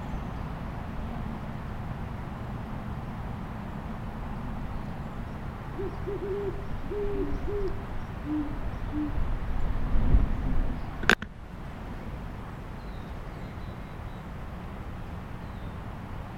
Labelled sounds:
Great Horned Owl (Bubo virginianus)
- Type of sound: song